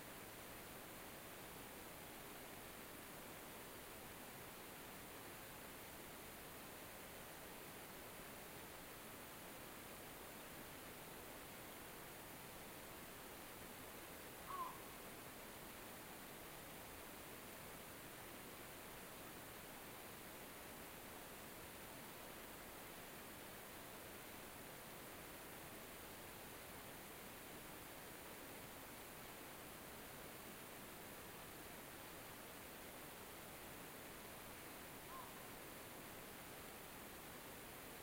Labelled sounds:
Eurasian Bittern (Botaurus stellaris)
- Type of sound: nocturnal flight call